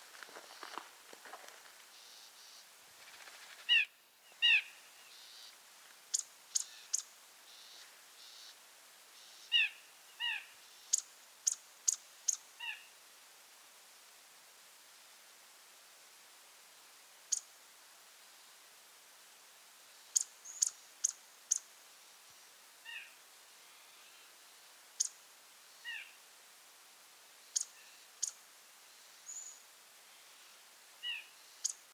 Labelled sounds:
White-breasted Nuthatch (Sitta carolinensis)
- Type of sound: call